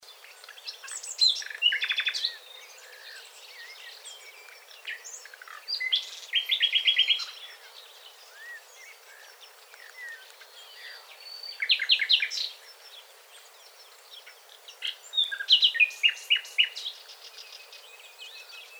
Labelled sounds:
Common Nightingale (Luscinia megarhynchos)
- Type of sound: song
- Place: Ervedal, Avis, Portalegre, Portugal
- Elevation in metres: 200
- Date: 2019-03-31 10:00
- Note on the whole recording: Same bird as in XC466027, XC466028 and XC466029 Editing: High-pass filter, some amplification. Equipment: Olympus WS-822 digital recorder with internal microphone